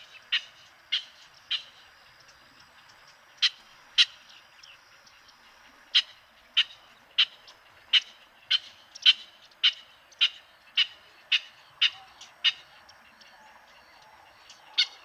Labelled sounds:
King Rail (Rallus elegans)
- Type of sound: call